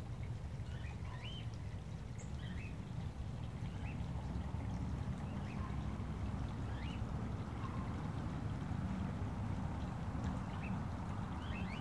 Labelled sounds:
Cockatiel (Nymphicus hollandicus)
- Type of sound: call